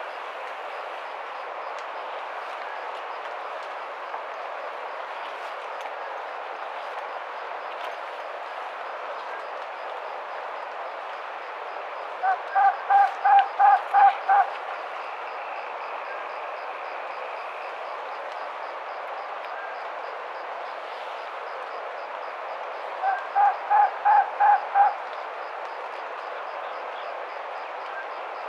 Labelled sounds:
Rainforest Scops Owl (Otus rutilus)
- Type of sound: call